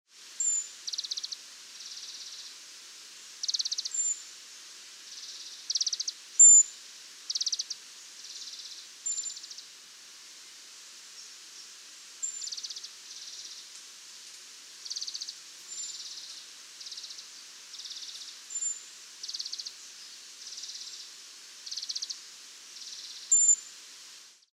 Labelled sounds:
Bar-tailed Treecreeper (Certhia himalayana)
- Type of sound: call
- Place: Chopta, Kedarnath NP, Uttarakhand, India
- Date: 2019-04-18 10:00